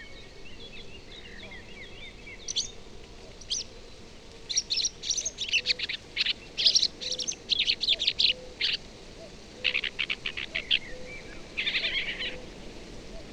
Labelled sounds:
Red-backed Shrike (Lanius collurio)
- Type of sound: song